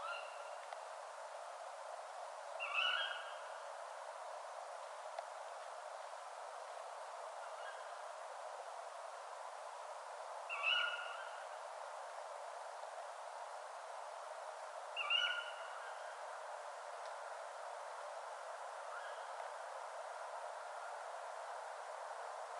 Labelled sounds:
Tawny Owl (Strix aluco)
- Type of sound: call